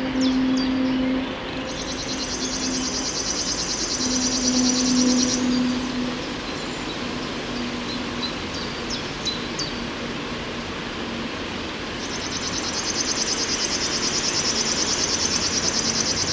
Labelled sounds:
River Warbler (Locustella fluviatilis)
- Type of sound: song